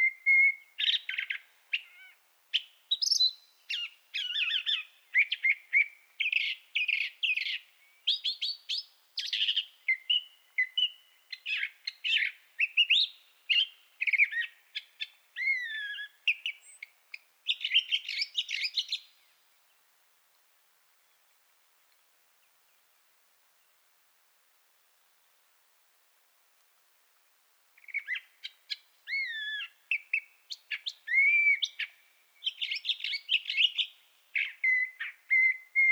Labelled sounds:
Crissal Thrasher (Toxostoma crissale)
- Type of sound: song